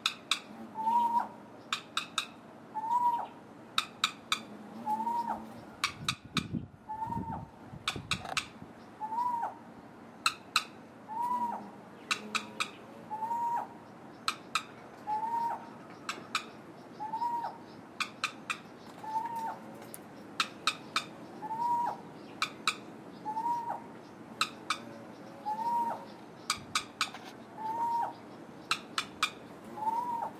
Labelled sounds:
Grey-headed Bushshrike (Malaconotus blanchoti)